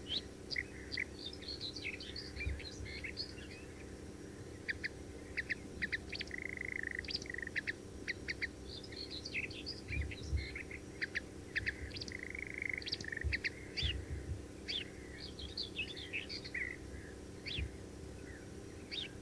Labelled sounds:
Marsh Warbler (Acrocephalus palustris)
- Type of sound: song